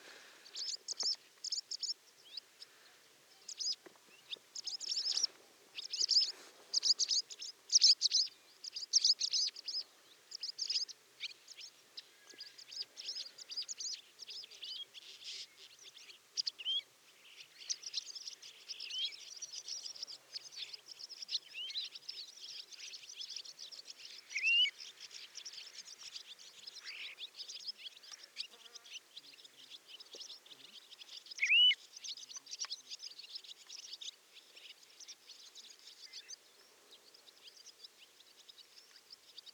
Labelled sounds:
Barn Swallow (Hirundo rustica)
- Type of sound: flight call
- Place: Zavkhan, Uvs, Mongolia
- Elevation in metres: 1100
- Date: 2022-09-05 18:30